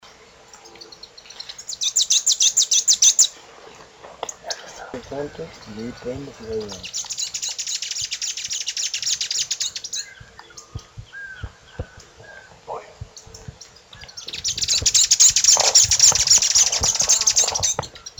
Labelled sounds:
Piura Hemispingus (Sphenopsis piurae)
- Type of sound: song
- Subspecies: piurae
- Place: El Porongo - RVS Laquipampa, Peru
- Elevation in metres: 2100
- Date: 2010-11-12 6:30